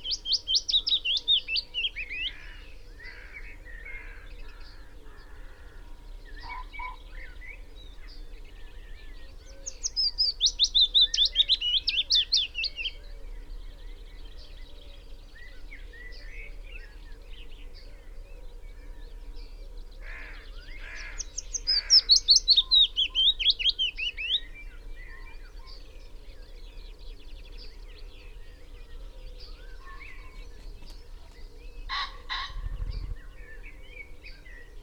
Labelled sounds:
Willow Warbler (Phylloscopus trochilus)
- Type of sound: song